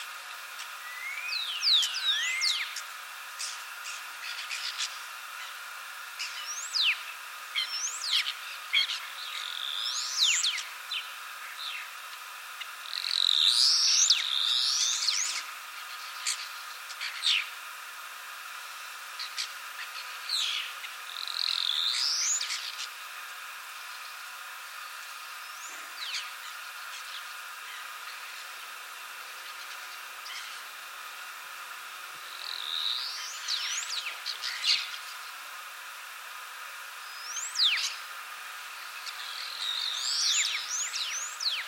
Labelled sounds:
Spotless Starling (Sturnus unicolor)
- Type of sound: call, song
- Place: La Janda (near Barbate), Cádiz, Andalucía, Spain
- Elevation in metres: 130
- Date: 2016-09-17 07:30